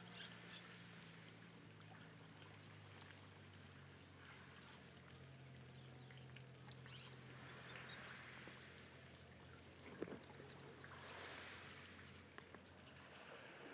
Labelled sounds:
Black Guillemot (Cepphus grylle)